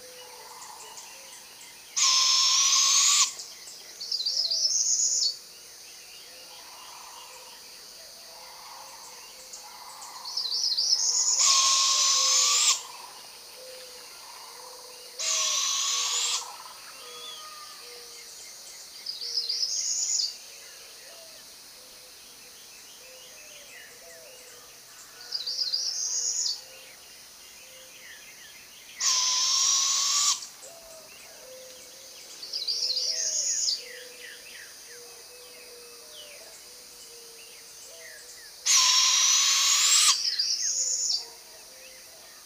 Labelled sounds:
Barred Owl (Strix varia)
- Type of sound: begging call